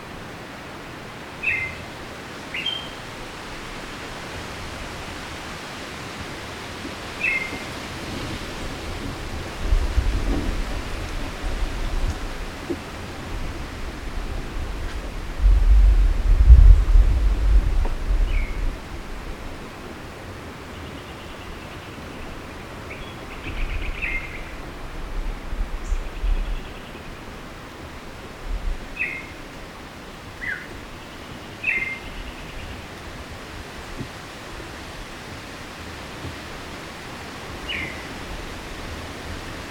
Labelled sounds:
Red-legged Thrush (Turdus plumbeus)